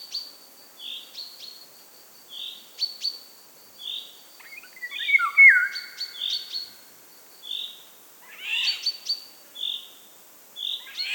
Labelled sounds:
Eurasian Golden Oriole (Oriolus oriolus)